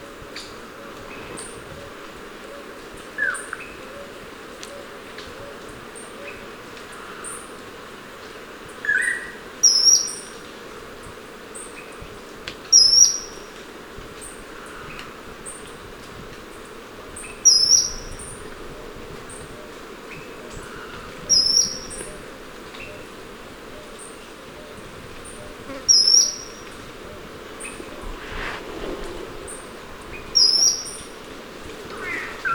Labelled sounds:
Ochre-lored Flatbill (Tolmomyias flaviventris)
- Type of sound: song